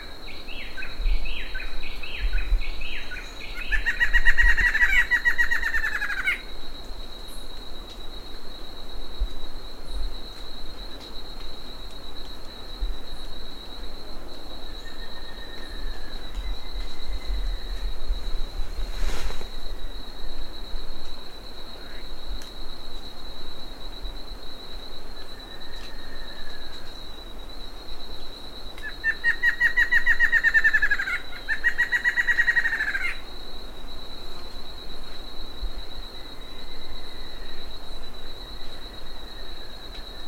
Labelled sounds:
Chestnut-backed Antshrike (Thamnophilus palliatus)
- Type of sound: song